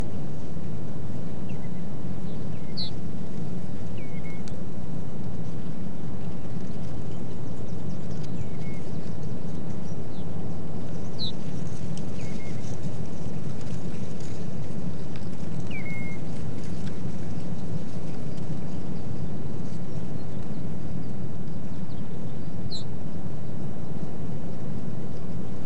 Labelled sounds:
Common Reed Bunting (Emberiza schoeniclus)
- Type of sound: call, flight call
- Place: Tacumshane, Wexford, County Wexford, Ireland
- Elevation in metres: 0
- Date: 2022-05-10 02:00